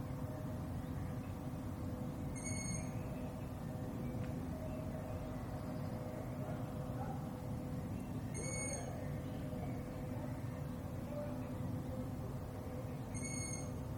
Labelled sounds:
Long-eared Owl (Asio otus)